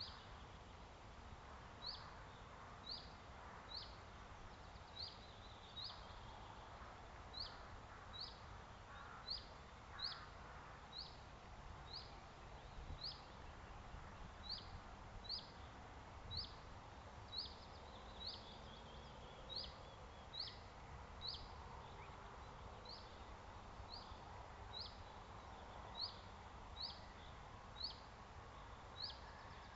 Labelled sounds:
Common Chiffchaff (Phylloscopus collybita)
- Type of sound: call